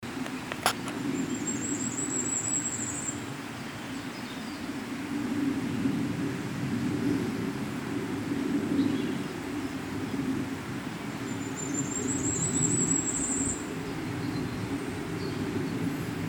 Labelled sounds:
Common Firecrest (Regulus ignicapilla)
- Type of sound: song
- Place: Gmina Krempna (near Krempna), jasielski, Województwo podkarpackie, Poland
- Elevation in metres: 15
- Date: 2015-05-04 00:30